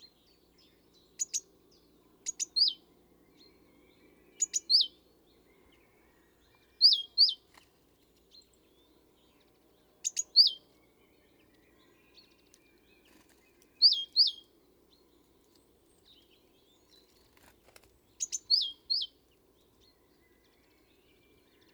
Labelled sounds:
Great Tit (Parus major)